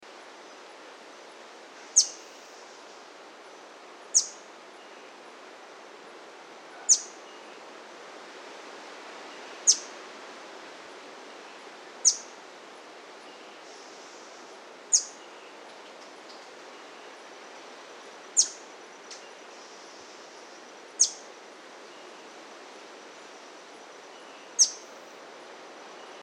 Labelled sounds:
Bay-headed Tanager (Tangara gyrola)
- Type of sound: call
- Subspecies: bangsi
- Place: Altos del Torreon, Altos de Cerro Azul, Panama
- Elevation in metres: 800
- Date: 2019-04-05 10:30